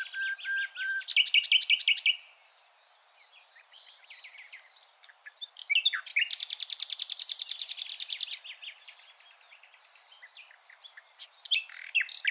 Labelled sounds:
Common Nightingale (Luscinia megarhynchos)
- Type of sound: song